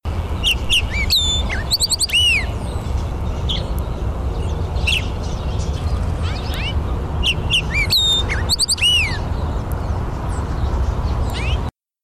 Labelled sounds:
Variable Oriole (Icterus pyrrhopterus)
- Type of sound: song
- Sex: male
- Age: adult
- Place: Agronomia UFGO - Rio Meia Ponte/Piscicultura Frutos Dagua., Brazil
- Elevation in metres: 800
- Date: 2022-01-11 06:00